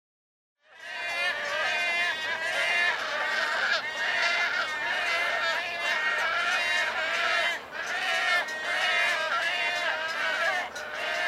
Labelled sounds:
Wood Stork (Mycteria americana)
- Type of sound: begging call
- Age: juvenile
- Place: Wakodahatchee Wetlands, Palm Beach County, Florida, United States
- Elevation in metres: 10
- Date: 2014-07-06 14:21
- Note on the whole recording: near full sized with yellowish bills, begging and feeding, four Wood Stork nests where I was recording in mixed species wadingbird nesting colony